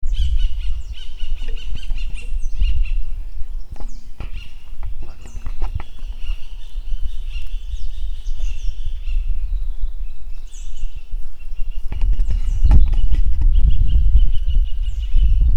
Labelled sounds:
Roadside Hawk (Rupornis magnirostris)
- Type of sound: call
- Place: The Lodge at Pico Bonito, Honduras
- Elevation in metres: 360
- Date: 2014-10-15 10:30